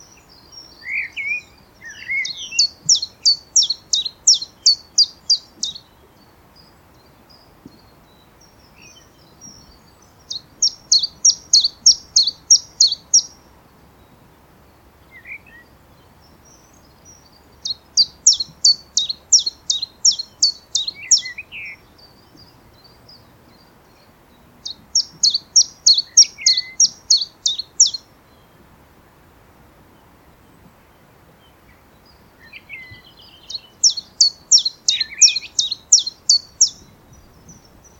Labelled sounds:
Common Chiffchaff (Phylloscopus collybita)
- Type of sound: song
- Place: Lummen, Limburg, Vlaanderen, Belgium
- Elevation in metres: 20
- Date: 2017-03-18 10:45